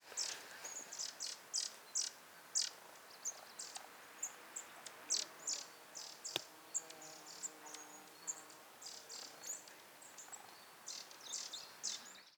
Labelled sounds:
Long-tailed Tit (Aegithalos caudatus)
- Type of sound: call
- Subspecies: alpinus
- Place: Kelardasht National park (near Makarud), Mazandaran Province, Iran
- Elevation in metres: 1200
- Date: 2022-04-18 16:30